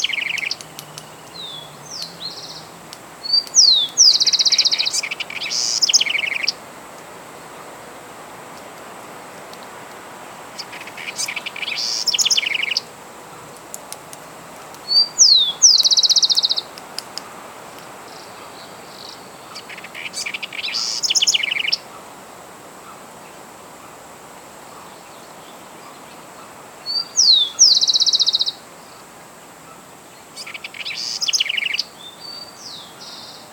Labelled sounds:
House Wren (Troglodytes aedon)
- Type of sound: song